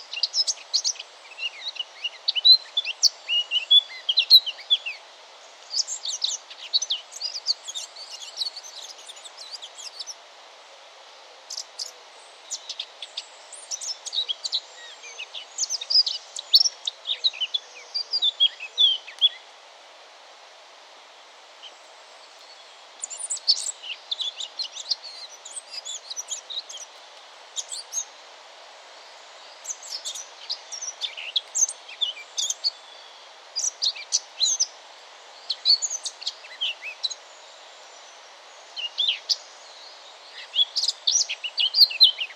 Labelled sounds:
Eurasian Blackcap (Sylvia atricapilla)
- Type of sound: song